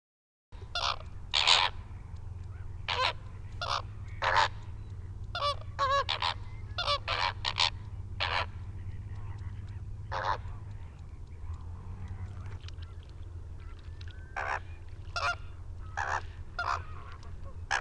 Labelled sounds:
Greater Flamingo (Phoenicopterus roseus)
- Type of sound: call
- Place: Arles, Bouches-du-Rhone, Provence-Alpes-Côte d'Azur, France
- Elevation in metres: 0
- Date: 2005-01-13